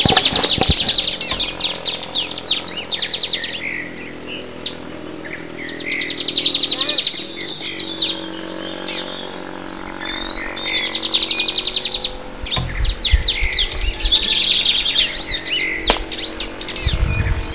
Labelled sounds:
Lesson's Seedeater (Sporophila bouvronides)
- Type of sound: aberrant, song
- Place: Cabure, Petit, Falcón, Venezuela
- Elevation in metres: 1100
- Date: 2020-07-21 10:30